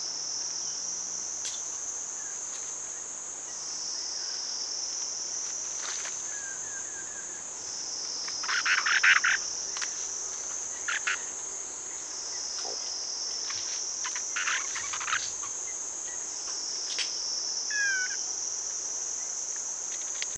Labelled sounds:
Hoary-throated Barwing (Actinodura nipalensis)